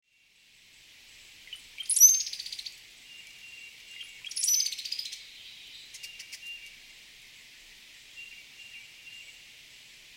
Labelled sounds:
Brown-headed Cowbird (Molothrus ater)
- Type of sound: song
- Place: Sewanee, Franklin County, Tennessee, United States
- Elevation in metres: 580
- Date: 2007-05-10 06:11
- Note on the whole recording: Two males and two females, with the two males doing most of the singing and displaying